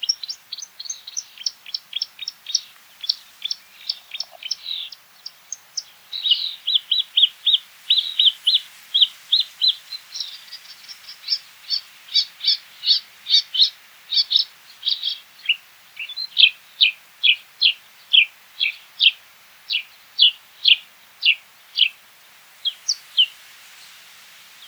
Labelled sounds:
Marsh Warbler (Acrocephalus palustris)
- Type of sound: song